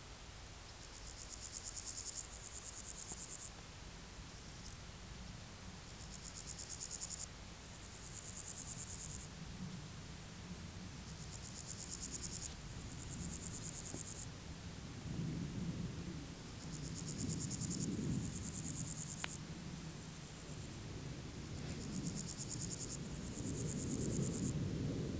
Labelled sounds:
Meadow Grasshopper (Pseudochorthippus parallelus)